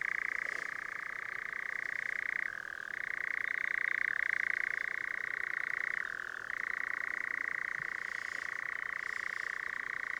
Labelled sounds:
European Nightjar (Caprimulgus europaeus)
- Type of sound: song